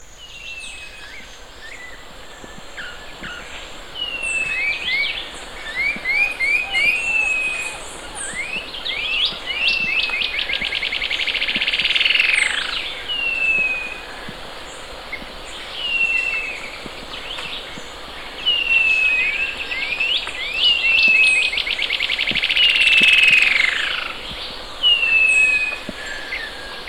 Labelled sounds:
Cinereous Antshrike (Thamnomanes caesius)
- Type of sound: call, song
- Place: Lower Rio Caura area, Bolivar, Venezuela
- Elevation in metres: 50
- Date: 1997-03-25 10:00
- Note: ID certainty 100%. First 'whee' calls may actually be Citron-bellied Attila (!). (Archiv. tape 57 side B track 33 seq. A)